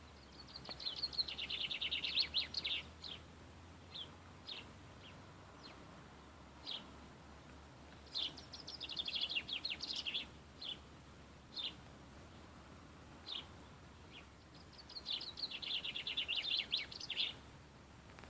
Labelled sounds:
Common Chaffinch (Fringilla coelebs)
- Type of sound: song
- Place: Blou, Maine-et-Loire, Pays de la Loire, France
- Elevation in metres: 40
- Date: 2015-03-22 10:00
- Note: No filtering/shortening Singing in a cypress-like tree with house sparrows Windy and cold (<10°C) weather, light rain from time to time